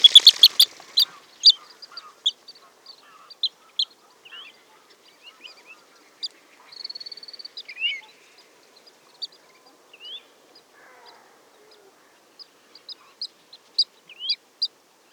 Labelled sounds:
Little Stint (Calidris minuta)
- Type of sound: flight call, quick series while taking off
- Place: Zavkhan, Uvs, Mongolia
- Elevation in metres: 1100
- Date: 2022-09-06 07:30